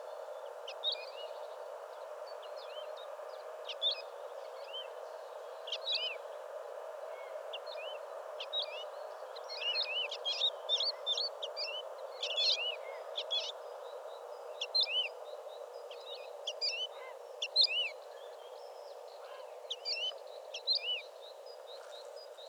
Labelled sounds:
Woodlark (Lullula arborea)
- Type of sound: flight call
- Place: Caderousse, Vaucluse, Provence-Alpes-Côte d'Azur, France
- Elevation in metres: 30
- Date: 2020-04-06 10:00